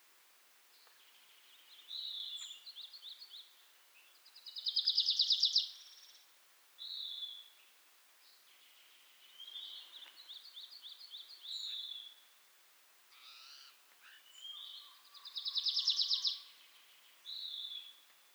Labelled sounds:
Grace's Warbler (Setophaga graciae)